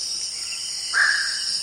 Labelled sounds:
Black-crowned Night Heron (Nycticorax nycticorax)
- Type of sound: call
- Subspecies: nycticorax
- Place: Palm Garden Hotel, Anuradhapura, North Central Province, Sri Lanka
- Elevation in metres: 110
- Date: 2014-12-08 20:00